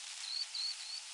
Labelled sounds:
Least Sandpiper (Calidris minutilla)
- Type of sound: flight call, nocturnal flight call
- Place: Ahome, Sinaloa, Mexico
- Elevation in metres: 0
- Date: 2019-08-25 01:30
- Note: 21 D old Bird